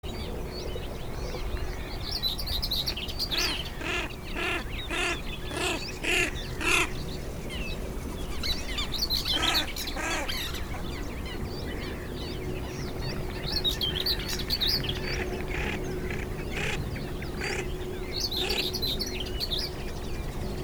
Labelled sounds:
Common Pochard (Aythya ferina)
- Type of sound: alarm call, flight call
- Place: Poretskiy rayon, Chuvashia, Russian Federation
- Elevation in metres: 80
- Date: 2016-05-17 04:00